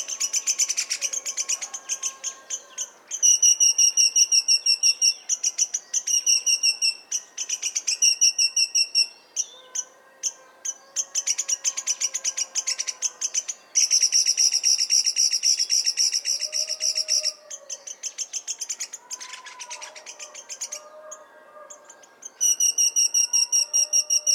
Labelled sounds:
Black-headed Sibia (Heterophasia desgodinsi)
- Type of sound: call